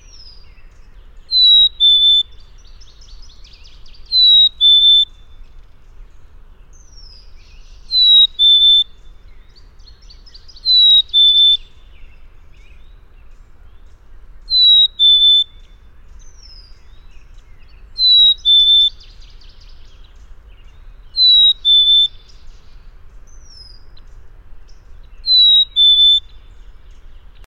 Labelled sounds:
Black-capped Chickadee (Poecile atricapillus)